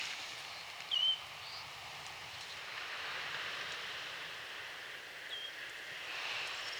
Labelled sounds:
Wood Warbler (Phylloscopus sibilatrix)
- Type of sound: call
- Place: Rogliano, Haute-Corse, Corse, France
- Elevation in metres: 0
- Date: 2023-05-01 09:00